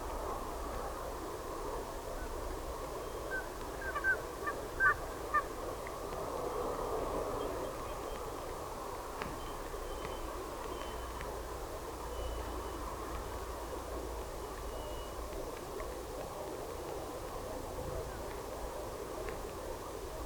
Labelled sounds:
Common Scoter (Melanitta nigra)
- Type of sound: flight call, nocturnal flight call
- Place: Tjele, Viborg Municipality, Central Denmark Region, Denmark
- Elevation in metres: 10
- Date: 2022-12-02 18:00
- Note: Male and female calls, and "Steam-train" sound